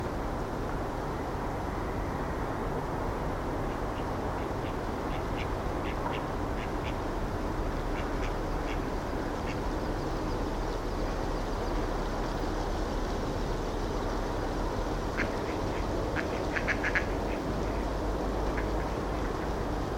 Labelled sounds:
Mallard (Anas platyrhynchos)
- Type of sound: nocturnal flight call
- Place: Mouroux, Seine-et-Marne, Île-de-France, France
- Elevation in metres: 140
- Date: 2022-10-10 02:30